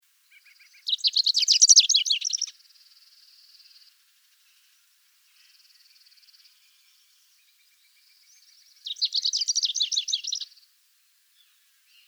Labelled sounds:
Rufous-crowned Sparrow (Aimophila ruficeps)
- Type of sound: song
- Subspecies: scottii
- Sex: male
- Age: adult
- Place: Las Cienegas National Conservation Area (Empire Gulch), Pima County, Arizona, United States
- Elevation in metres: 1400
- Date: 2020-05-15 07:18
- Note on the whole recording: semi-exposed perch 5 m up on the side of a mesquite tree, flying over to its mate at the end